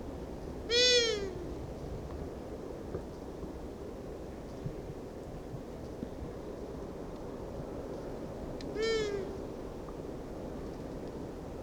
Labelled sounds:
Long-eared Owl (Asio otus)
- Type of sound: song